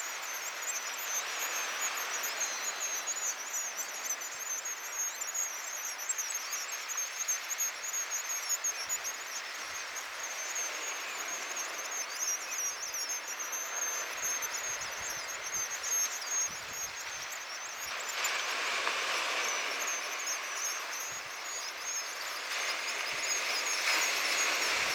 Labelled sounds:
Black Guillemot (Cepphus grylle)
- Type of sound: song